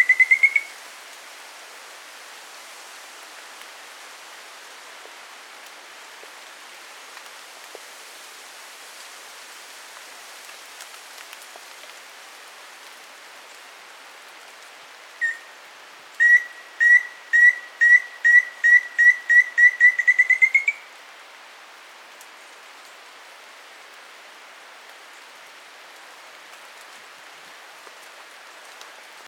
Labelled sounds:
Chestnut-naped Antpitta (Grallaria nuchalis)
- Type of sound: song